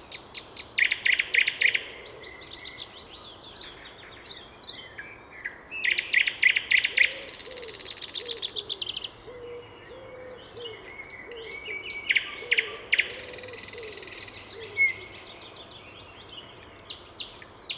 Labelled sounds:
Thrush Nightingale (Luscinia luscinia)
- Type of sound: song